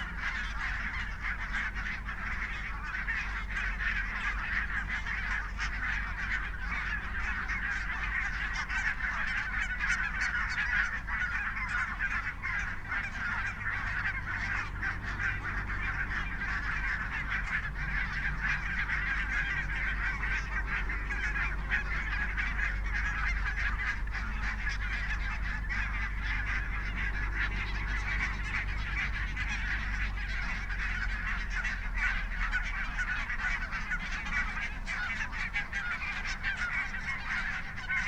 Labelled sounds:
Barnacle Goose (Branta leucopsis)